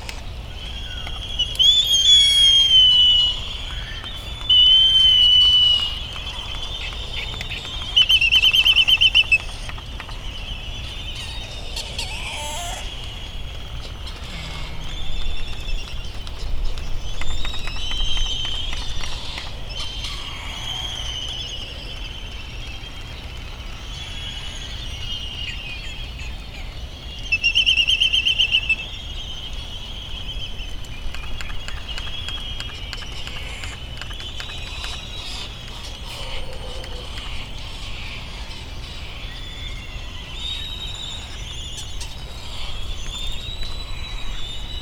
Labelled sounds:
Laysan Albatross (Phoebastria immutabilis)